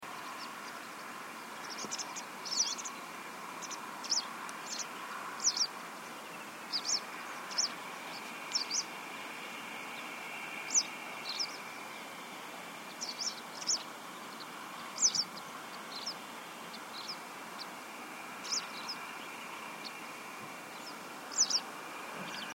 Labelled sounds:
White Wagtail (Motacilla alba)
- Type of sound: call
- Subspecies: alba
- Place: HaGalil HaElyon, North District, Israel
- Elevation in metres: 60
- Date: 2013-11-15